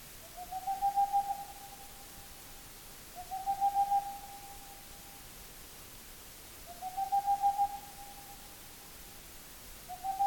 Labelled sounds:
Boreal Owl (Aegolius funereus)
- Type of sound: song